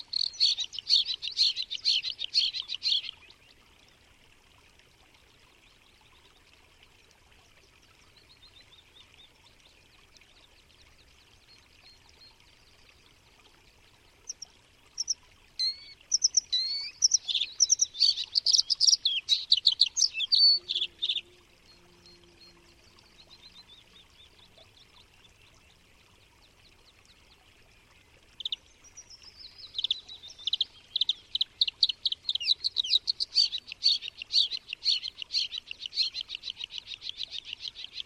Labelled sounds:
Bluethroat (Luscinia svecica)
- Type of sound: song